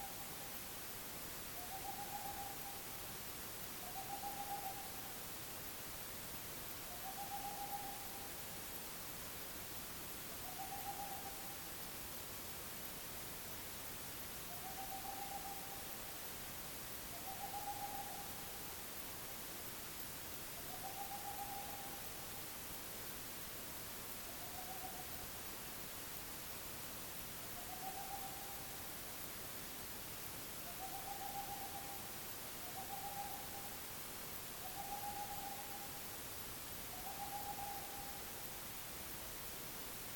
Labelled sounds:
Boreal Owl (Aegolius funereus)